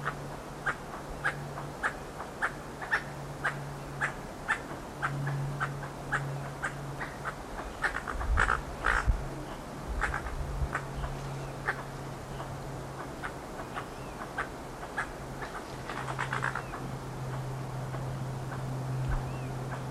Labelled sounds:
White-throated Toucanet (Aulacorhynchus albivitta)
- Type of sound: song